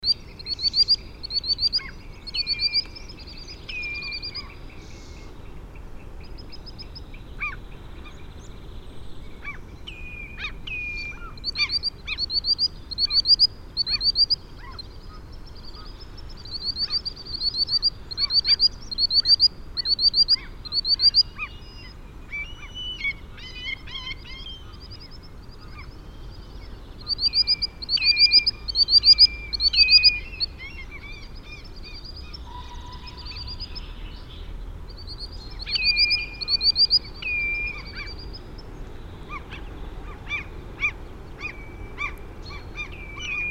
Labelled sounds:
Common Sandpiper (Actitis hypoleucos)
- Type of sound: call, song
- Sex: female, male
- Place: Dervaig, Argyll and Bute, Scotland, United Kingdom
- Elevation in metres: 0
- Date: 2008-04-22 06:30